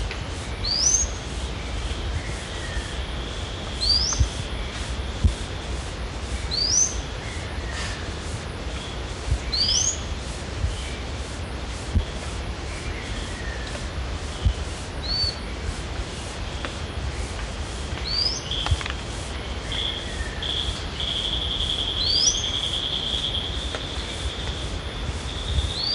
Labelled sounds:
Blue-rumped Manakin (Lepidothrix isidorei)
- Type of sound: call